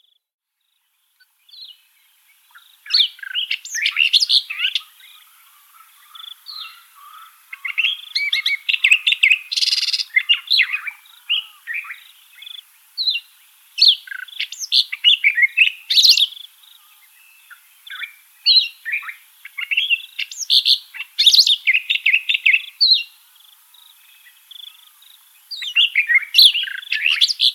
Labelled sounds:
White-throated Robin-Chat (Cossypha humeralis)
- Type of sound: song